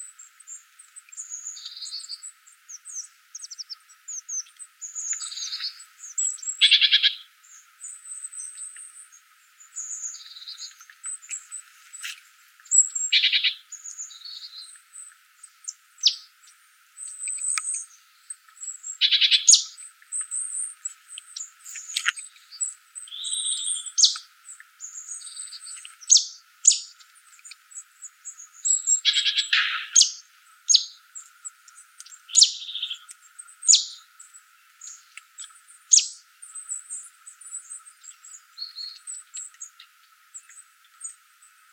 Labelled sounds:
Marsh Tit (Poecile palustris)
- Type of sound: alarm call